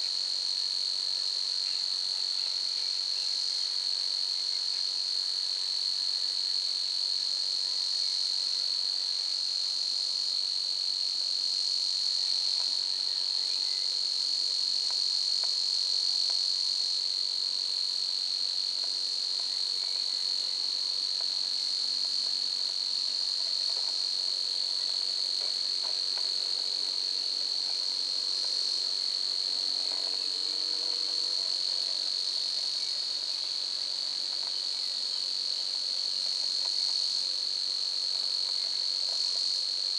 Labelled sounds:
Savi's Warbler (Locustella luscinioides)